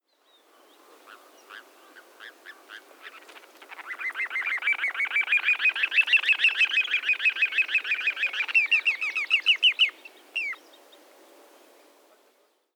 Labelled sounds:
Little Ringed Plover (Charadrius dubius)
- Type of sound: song
- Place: Gmina Wyry (near Wyry), Powiat mikołowski, śląskie, Poland
- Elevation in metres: 260
- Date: 2020-05-07 19:38